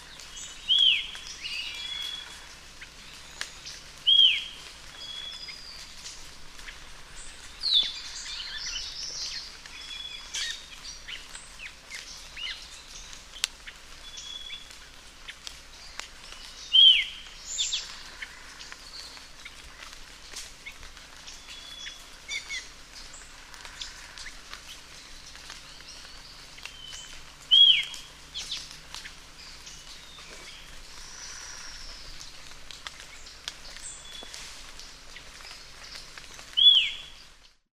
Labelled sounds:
Black-throated Shrike-Tanager (Lanio aurantius)
- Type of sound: call